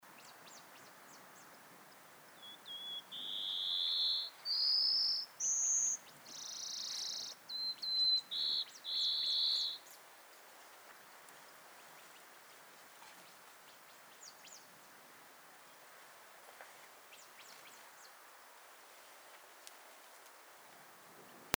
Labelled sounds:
Plain-colored Seedeater (Catamenia inornata)
- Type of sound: song
- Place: Huascaran NP, E side Abra Portachuelo, Ancash dept., Peru
- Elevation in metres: 4250
- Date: 2012-06-06 13:20